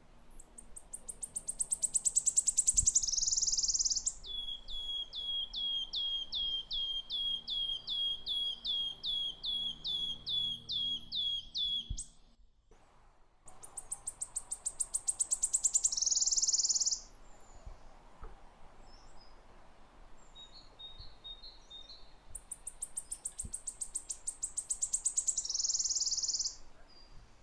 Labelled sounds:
Wood Warbler (Phylloscopus sibilatrix)